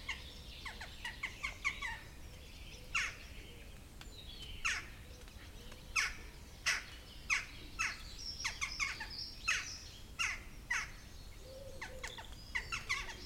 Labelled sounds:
Western Jackdaw (Coloeus monedula)